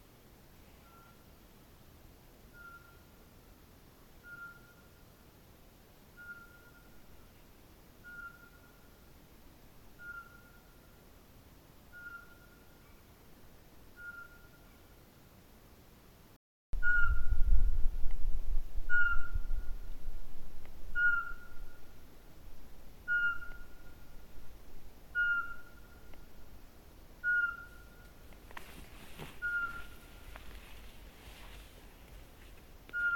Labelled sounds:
Eurasian Pygmy Owl (Glaucidium passerinum)